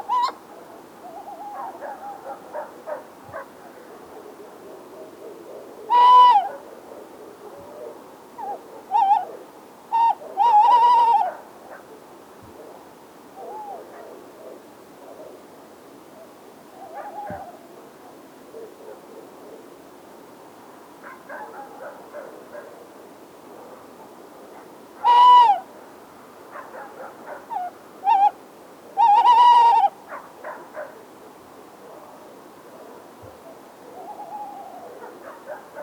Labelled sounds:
Tawny Owl (Strix aluco)